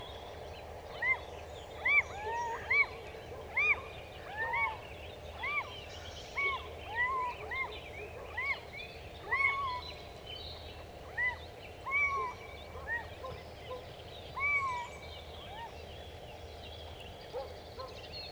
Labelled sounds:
Little Owl (Athene noctua)
- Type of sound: call, song
- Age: adult
- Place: Arrondissement de Bernay (near Honguemare-Guenouville), Eure, Normandie, France
- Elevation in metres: 120
- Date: 2022-04-14 21:21
- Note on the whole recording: Mare B140, Hongueville-Guenouville